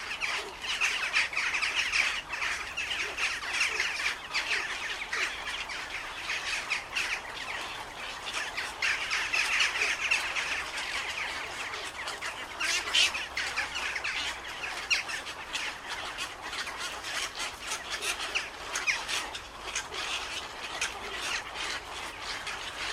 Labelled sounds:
Western Cattle Egret (Bubulcus ibis)
- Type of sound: call